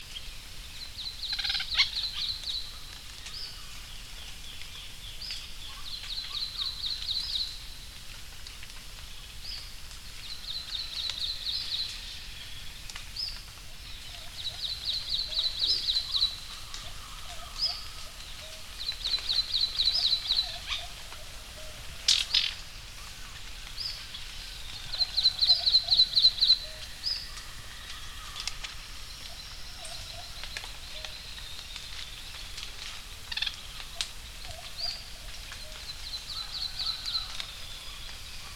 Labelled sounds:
Rufous-crowned Greenlet (Hylophilus poicilotis)
- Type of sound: song
- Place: Intervales National Park, Sao Paulo, Brazil
- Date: 2004-08-07 06:30
- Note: ID certainty 100%. (Archiv. tape 332 side B track 2 seq. B)